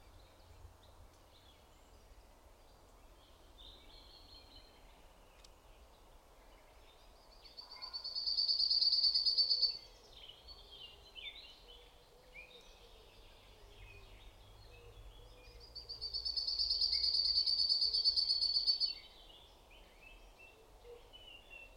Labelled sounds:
Common Chaffinch (Fringilla coelebs)
- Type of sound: aberrant, song
- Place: Ahrenshoop, Mecklenburg-Vorpommern, Germany
- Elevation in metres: 10
- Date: 2019-04-20 09:30